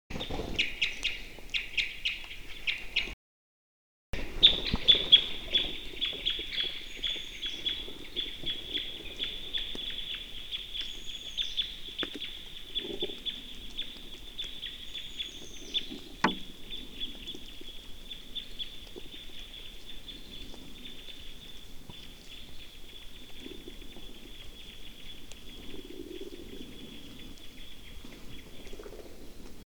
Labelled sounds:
Parrot Crossbill (Loxia pytyopsittacus)
- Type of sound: call, flight call
- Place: Hamra Nationalpark, Sweden
- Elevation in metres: 420
- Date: 2024-03-03 10:11